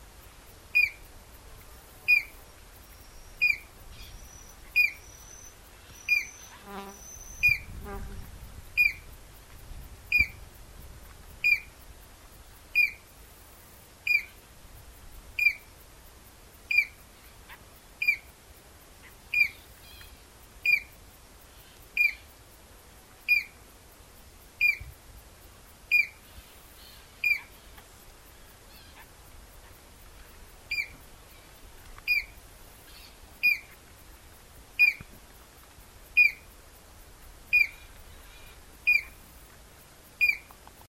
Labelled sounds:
Collared Crescentchest (Melanopareia torquata)
- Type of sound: song